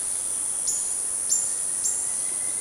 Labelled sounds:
Yellow-olive Flatbill (Tolmomyias sulphurescens)
- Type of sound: song
- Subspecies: confusus
- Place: Reserva Natural Cañon del Río Claro “ El Refugio”, Antioquia, Colombia
- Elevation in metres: 440
- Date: 2018-07-24 15:09